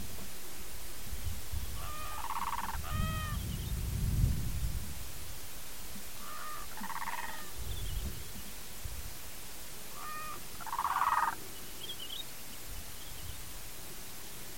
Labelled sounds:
Blue Crane (Grus paradisea)
- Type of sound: call
- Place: Aberdeen Plain, Western District, Eastern Cape, South Africa
- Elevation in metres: 480
- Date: 2015-09-26 11:30
- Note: A pair of Blue Cranes recorded while flying away. One appears to have a strange cat like call